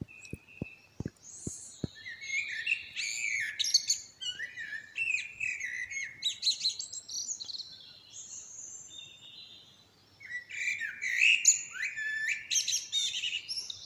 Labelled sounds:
Common Blackbird (Turdus merula)
- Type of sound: song
- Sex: male
- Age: adult
- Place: Bourranville (near Mérignac), Gironde, Nouvelle-Aquitaine, France
- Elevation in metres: 30
- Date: 2021-05-05 05:55